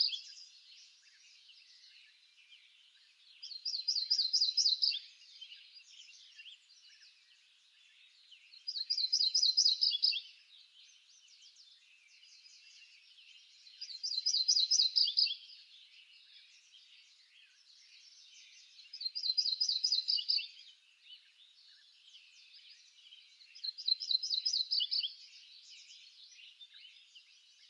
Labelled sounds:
MacGillivray's Warbler (Geothlypis tolmiei)
- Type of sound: song